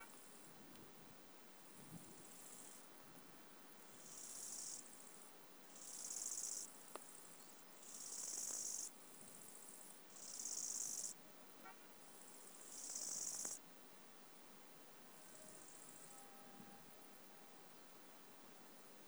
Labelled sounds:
Eisentraut's Bow-winged Grasshopper (Chorthippus eisentrauti)
- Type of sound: calling song
- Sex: male
- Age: adult
- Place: Lombardia, Bergamo, Passo di Vivione, Italy
- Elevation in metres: 1700
- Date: 1992-08-15
- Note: Filename: 0538.wav; light: sunshine; tape: Sony UX-S90; tape no.: SO1/92:250-272; filter: microphone filter below 100 Hz